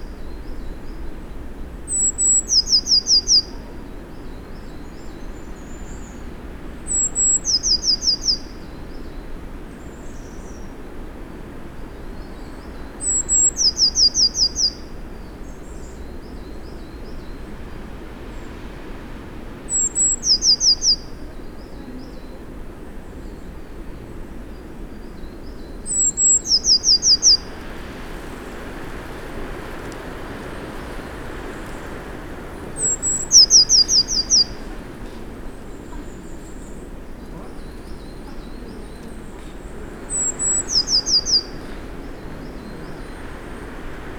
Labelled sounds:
Great Tit (Parus major)
- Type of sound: song